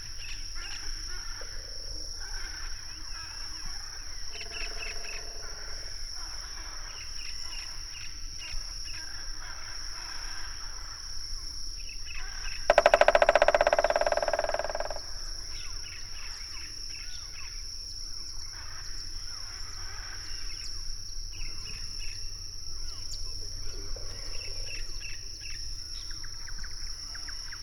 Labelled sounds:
Lineated Woodpecker (Dryocopus lineatus)
- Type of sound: drumming